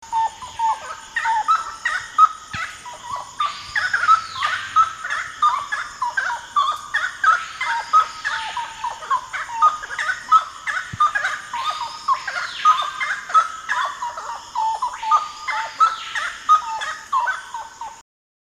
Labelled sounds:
Grey-cowled Wood Rail (Aramides cajaneus)
- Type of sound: duet, song
- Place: Plateau de Lucifer (Lucifer Dékou-Dékou reserve), French Guiana
- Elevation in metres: 560
- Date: 2006-11-08 10:00
- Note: duet song induced by disturbance